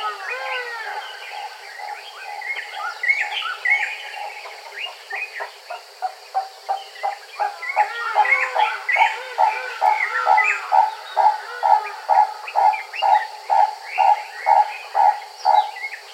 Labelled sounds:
White-browed Robin-Chat (Cossypha heuglini)
- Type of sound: call